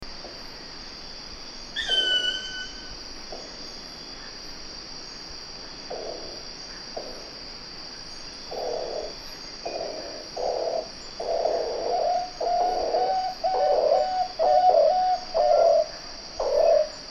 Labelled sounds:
West Solomons Owl (Athene jacquinoti)
- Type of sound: song
- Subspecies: jacquinoti
- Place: Isabel Island - c.250m w of Tiratonga village, Solomon Islands
- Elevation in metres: 530
- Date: 2015-09-25 18:44